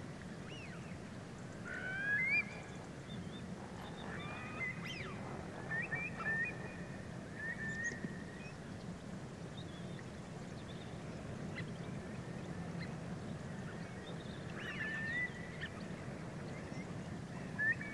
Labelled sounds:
Redwing (Turdus iliacus)
- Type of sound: nocturnal flight call